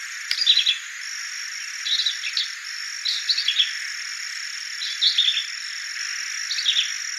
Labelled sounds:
Black-capped Vireo (Vireo atricapilla)
- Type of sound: song
- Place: Cerro de San Juan (near Tepic), Tepic, Nayarit, Mexico
- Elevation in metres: 1000
- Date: 2019-10-01 09:00